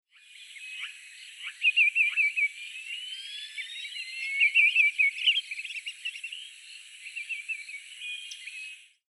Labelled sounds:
Greater Yellowlegs (Tringa melanoleuca)
- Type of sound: call
- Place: Esquinas lodge, Piedras Blancas NP, Puntarenas, Costa Rica
- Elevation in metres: 100
- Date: 2010-03-21 15:50